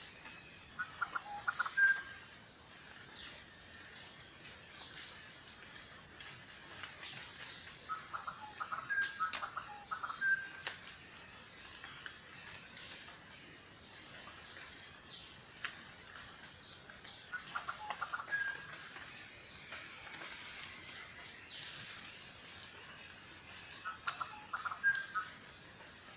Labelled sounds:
Song Wren (Cyphorhinus phaeocephalus)
- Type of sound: song